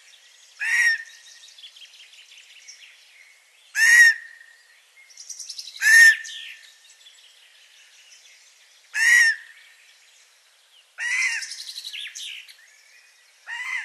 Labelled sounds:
Greater Spotted Eagle (Clanga clanga)
- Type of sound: call